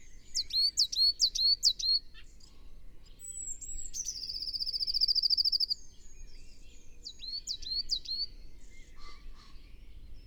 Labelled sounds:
Coal Tit (Periparus ater)
- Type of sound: song